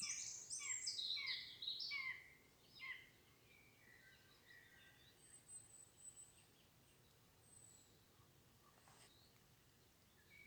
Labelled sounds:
Common Buzzard (Buteo buteo)
- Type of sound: alarm call